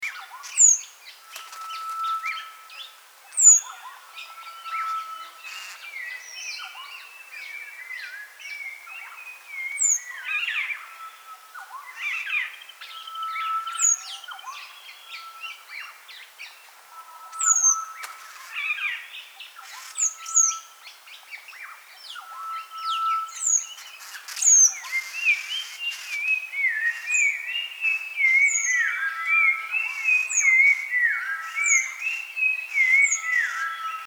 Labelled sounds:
White-breasted Cuckooshrike (Ceblepyris pectoralis)
- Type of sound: call
- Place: Dzalanyama Forest Reserve, southern access road, Central Region, Malawi
- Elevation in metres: 1200
- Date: 2015-11-26 12:42
- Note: High-pitched calls